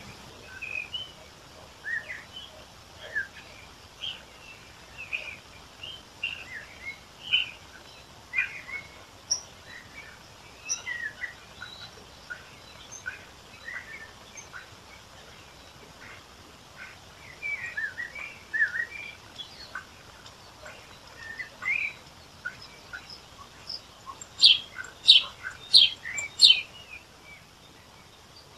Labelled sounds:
Common Starling (Sturnus vulgaris)
- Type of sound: song